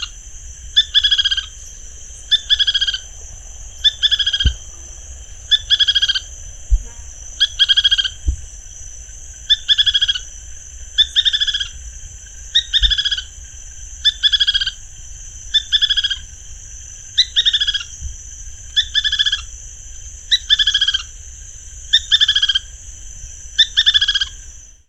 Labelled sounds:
Dark-breasted Spinetail (Synallaxis albigularis)
- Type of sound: song